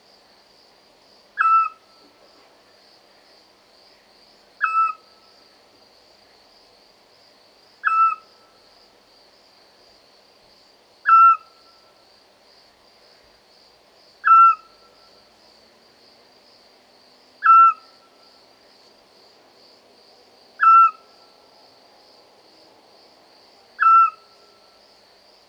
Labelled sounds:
Eurasian Scops Owl (Otus scops)
- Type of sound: song